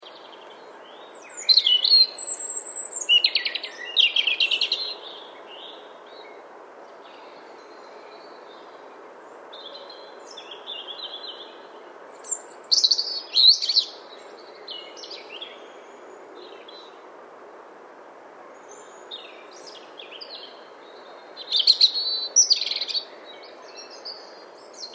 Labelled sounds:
European Robin (Erithacus rubecula)
- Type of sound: song
- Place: Can Jorba_PN Montserrat, Catalunya, Spain
- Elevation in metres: 500
- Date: 2011-03-25 16:40